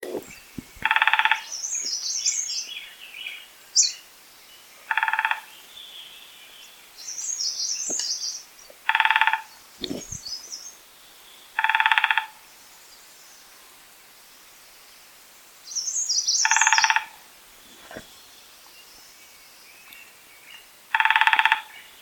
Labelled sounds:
Crimson-breasted Woodpecker (Dryobates cathpharius)
- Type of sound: drumming
- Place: Mae Ai (near Malika), Mae Ai District, Chiang Mai, Thailand
- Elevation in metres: 1500
- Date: 2024-02-14 10:30